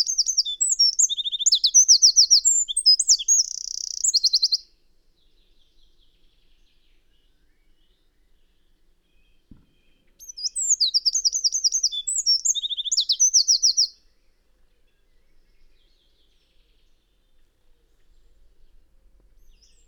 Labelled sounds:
Eurasian Wren (Troglodytes troglodytes)
- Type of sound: song